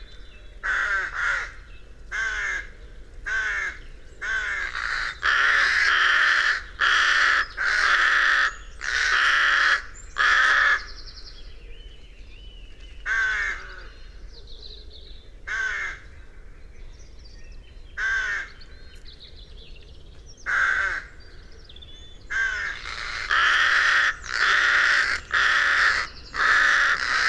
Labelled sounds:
Rook (Corvus frugilegus)